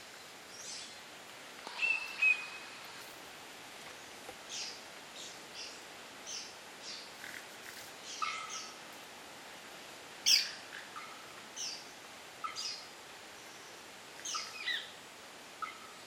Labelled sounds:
White-bearded Manakin (Manacus manacus)